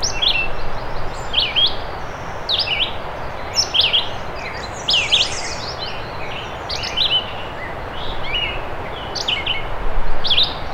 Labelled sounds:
Red-eyed Vireo (Vireo olivaceus)
- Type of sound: song